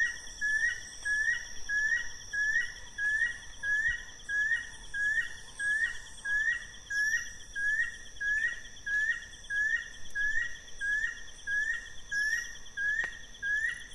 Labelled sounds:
Uniform Crake (Amaurolimnas concolor)